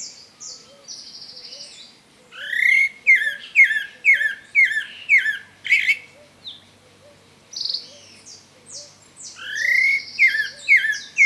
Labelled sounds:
Pale-breasted Thrush (Turdus leucomelas)
- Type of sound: song